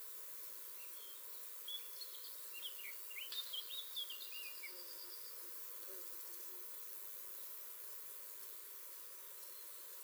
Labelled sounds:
Eurasian Blackcap (Sylvia atricapilla)
- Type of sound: song